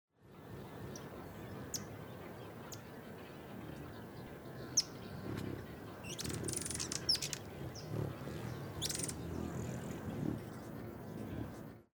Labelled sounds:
Rivoli's Hummingbird (Eugenes fulgens)
- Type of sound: call
- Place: Beatty's in Miller Canyon (near Hereford), Cochise Co, Arizona, United States
- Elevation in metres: 1800
- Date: 2013-04-24 15:00